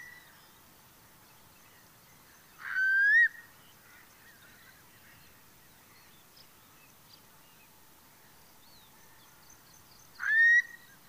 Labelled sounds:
Eurasian Curlew (Numenius arquata)
- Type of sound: nocturnal flight call